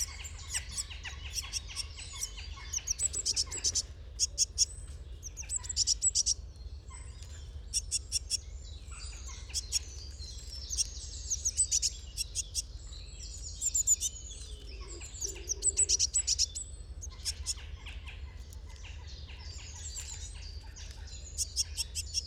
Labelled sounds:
Eurasian Blue Tit (Cyanistes caeruleus)
- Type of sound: call